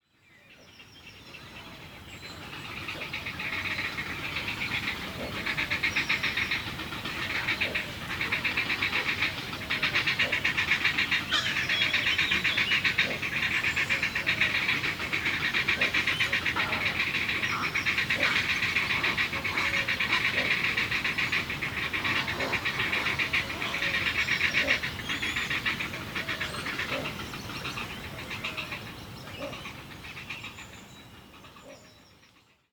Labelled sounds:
Grey Heron (Ardea cinerea)
- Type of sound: begging call
- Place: Mosciano Sant'Angelo (near Maggi), Province of Teramo, Abruzzo, Italy
- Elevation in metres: 120
- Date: 2023-05-30 07:00